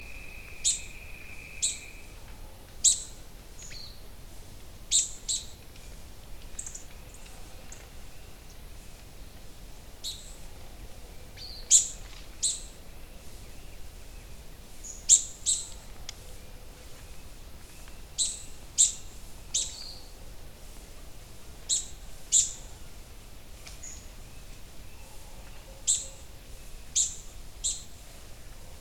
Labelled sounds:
Golden-crowned Warbler (Basileuterus culicivorus)
- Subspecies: azarae